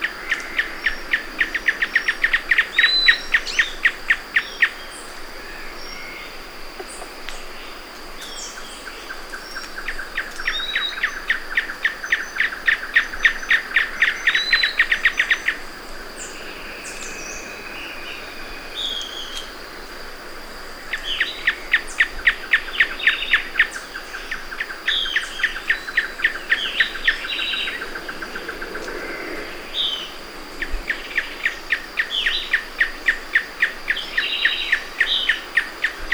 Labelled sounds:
Southern White-fringed Antwren (Formicivora grisea)
- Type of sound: canto